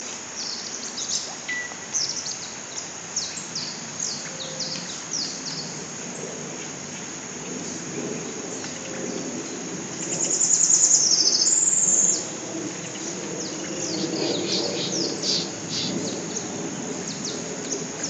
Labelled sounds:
Tropical Parula (Setophaga pitiayumi)
- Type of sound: song
- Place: Santa María, Boyacá, Colombia
- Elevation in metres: 1000
- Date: 2016-06-30 17:15